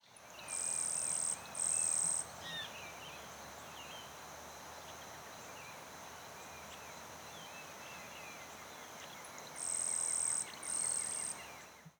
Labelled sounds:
Yellow-browed Sparrow (Ammodramus aurifrons)
- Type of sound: song
- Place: Villa Tunari, Tiraque, Cochabamba, Bolivia
- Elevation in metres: 320
- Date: 2015-09-08 08:00